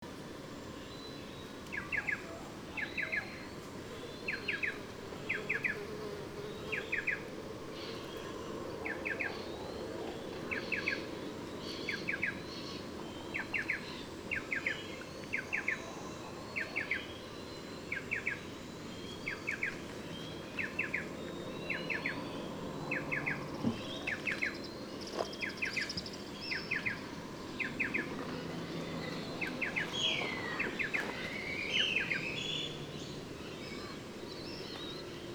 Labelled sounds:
Striated Pardalote (Pardalotus striatus)
- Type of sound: song
- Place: Benaraby, Queensland, Australia
- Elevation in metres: 70
- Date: 2011-10-27 08:00
- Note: in the tree